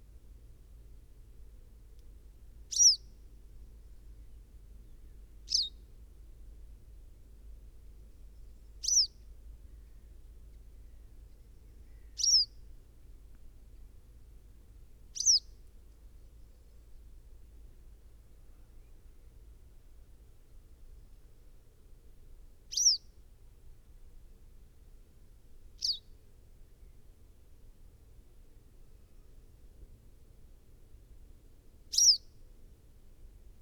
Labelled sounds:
Western Yellow Wagtail (Motacilla flava)
- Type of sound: call